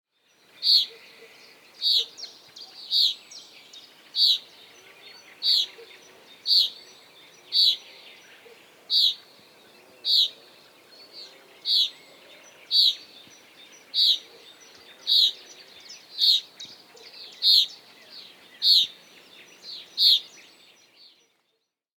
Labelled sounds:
Common Chaffinch (Fringilla coelebs)
- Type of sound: call, rain call
- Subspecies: transcaspia
- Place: Darkesh, Maneh Va Samalqan, North Khorasan Province, Iran
- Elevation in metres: 1400
- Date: 2022-04-30 09:10